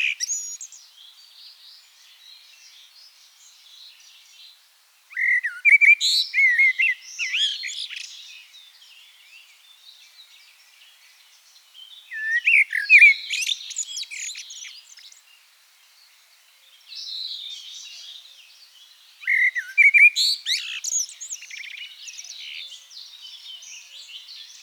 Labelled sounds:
Common Blackbird (Turdus merula)
- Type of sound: song